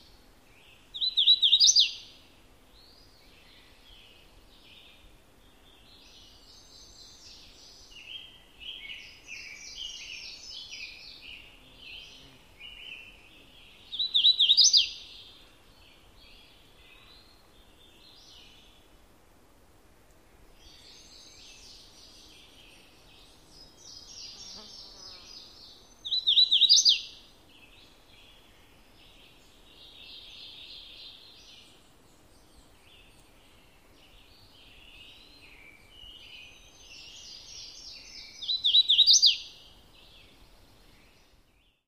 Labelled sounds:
Hooded Warbler (Setophaga citrina)
- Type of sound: song